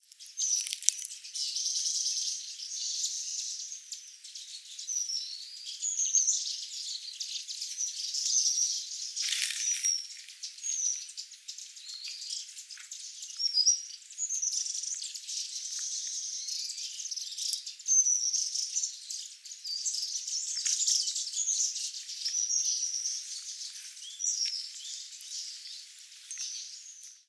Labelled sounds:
Rufous-winged Fulvetta (Schoeniparus castaneceps)
- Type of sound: call
- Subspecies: castaneceps
- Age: adult
- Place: Upper Border Police Checkpoint, Doi Lang, Thailand
- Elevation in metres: 2000
- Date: 2021-12-25 13:30